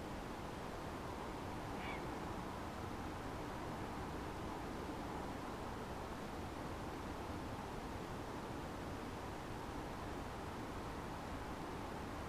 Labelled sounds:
Grey Heron (Ardea cinerea)